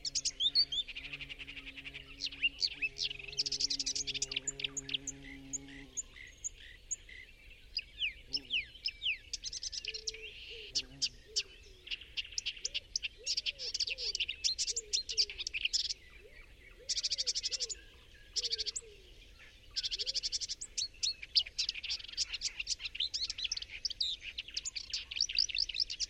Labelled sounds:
Marsh Warbler (Acrocephalus palustris)
- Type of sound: song